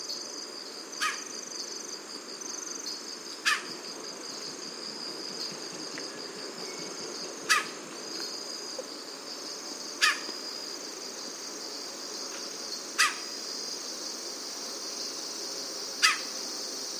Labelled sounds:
White-streaked Friarbird (Melitograis gilolensis)
- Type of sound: call
- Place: Maba, Kabupaten Halmahera Timur, Maluku Utara, Indonesia
- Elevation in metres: 500
- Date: 2017-07-09 08:00